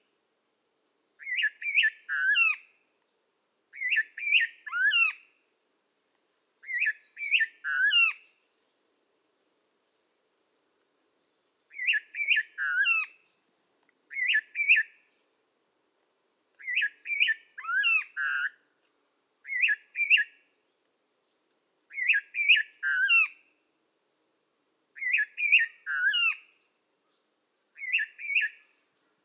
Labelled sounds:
Plain Laughingthrush (Pterorhinus davidi)
- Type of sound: song